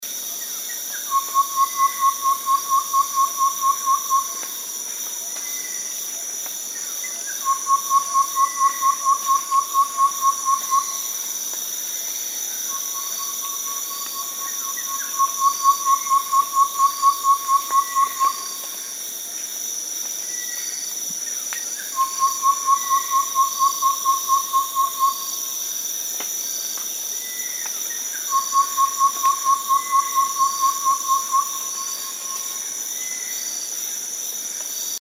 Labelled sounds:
Black-throated Babbler (Stachyris nigricollis)
- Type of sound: song
- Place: Taman Negara, Pahang, Malaysia
- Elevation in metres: 75
- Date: 2008-06-03 10:09